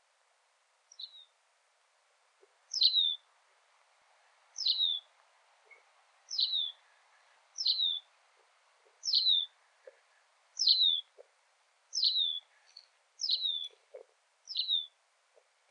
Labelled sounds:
Tawny Pipit (Anthus campestris)
- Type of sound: call
- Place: Vega de Granada (near Sierra Nevada), Granada, Andalucía, Spain
- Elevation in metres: 2500
- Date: 2023-06-23 10:30